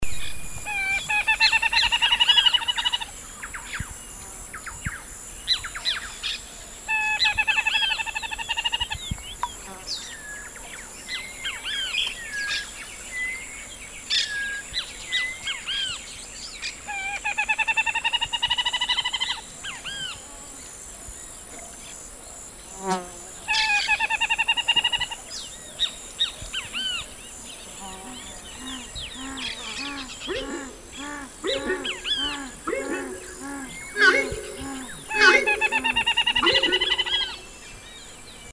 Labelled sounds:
Little Cuckoo (Coccycua minuta)
- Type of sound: song
- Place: Musacarucha, Loreto, Peru
- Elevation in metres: 150
- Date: 2013-06-07 09:00